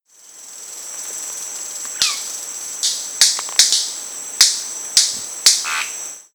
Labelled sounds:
White-bearded Manakin (Manacus manacus)
- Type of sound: call, mechanical sounds at lek
- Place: Roura, Montagne des Chevaux, French Guiana
- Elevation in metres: 110
- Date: 2020-03-19 16:30